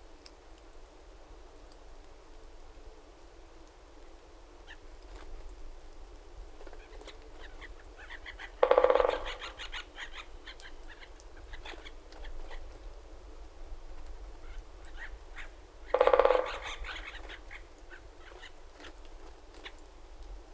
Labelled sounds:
Great Spotted Woodpecker (Dendrocopos major)